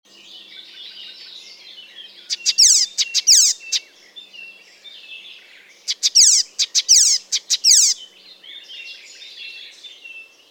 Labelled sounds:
Icterine Warbler (Hippolais icterina)
- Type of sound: song
- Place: Laakse Strand, Zeewolde, Netherlands
- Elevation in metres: 0
- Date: 2009-05-23 10:00